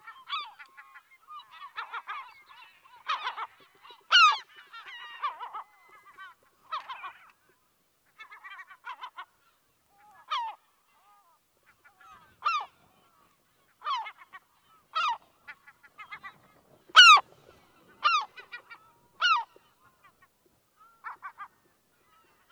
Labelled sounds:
European Herring Gull (Larus argentatus)
- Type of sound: alarm call